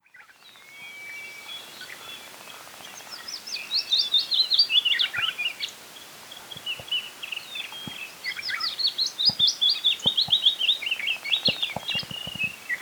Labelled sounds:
Willow Warbler (Phylloscopus trochilus)
- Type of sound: song
- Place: Klerksdorp, Southern DC, North West, South Africa
- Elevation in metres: 1400
- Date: 2019-03-12 06:30